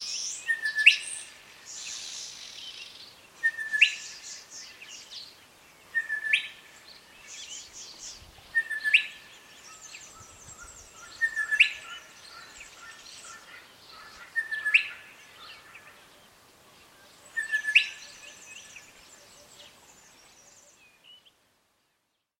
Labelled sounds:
Bokmakierie (Telophorus zeylonus)
- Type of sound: song
- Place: Rietvlei nr 2, Montagu, Western Cape, South Africa
- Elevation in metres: 440
- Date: 2017-09-10 07:27
- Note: bokmakierie (fast version of song phrase)